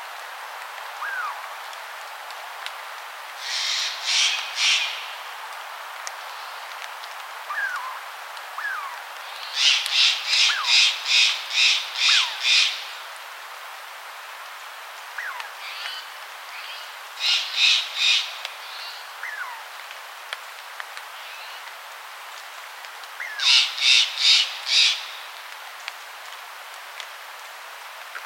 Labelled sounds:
Steller's Jay (Cyanocitta stelleri)
- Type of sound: call